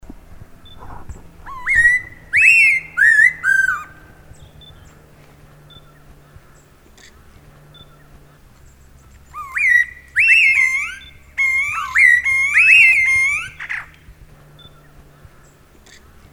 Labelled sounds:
Spotted Laughingthrush (Ianthocincla ocellata)
- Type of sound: call, song
- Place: Below Chelela, Paro, Bhutan
- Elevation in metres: 3800
- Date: 2020-05-01 07:00
- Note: Beautiful view of a pair observed just below Chelela pass in Paro